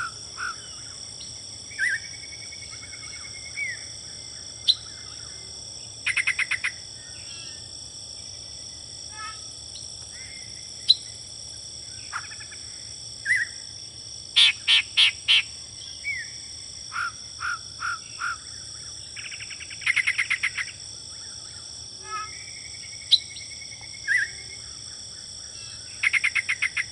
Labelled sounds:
Yellow-breasted Chat (Icteria virens)
- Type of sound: song